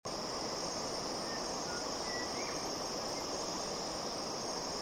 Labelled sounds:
Waigeo Shrikethrush (Colluricincla affinis)
- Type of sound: call
- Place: Waigeo Selatan, Kabupaten Raja Ampat, Papua Barat, Indonesia
- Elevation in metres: 110
- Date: 2015-06-28 11:00